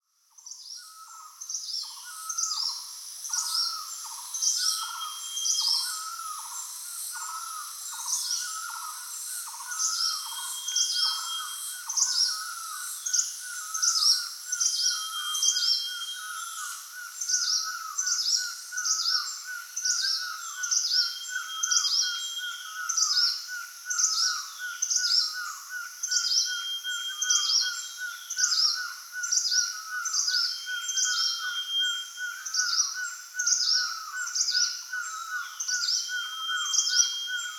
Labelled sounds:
Green Cochoa (Cochoa viridis)
- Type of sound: call, song
- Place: Doi Suthep-Pui NP, Thailand
- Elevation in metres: 1600
- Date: 2022-04-09 10:30